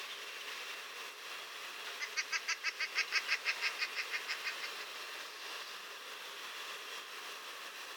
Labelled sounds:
Common Shelduck (Tadorna tadorna)
- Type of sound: nocturnal flight call
- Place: Plaça Vila VNG - Catalunya, Spain
- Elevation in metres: 20
- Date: 2022-05-10 23:10